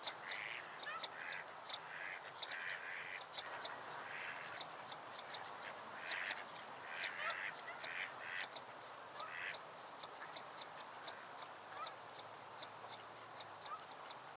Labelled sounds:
Northern Shoveler (Spatula clypeata)
- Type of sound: call
- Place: Louisville, Boulder County, Colorado, United States
- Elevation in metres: 1600
- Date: 2019-03-31 20:35
- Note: Northern Shovelers giving the shook...shook... call at Hecla Pond after dark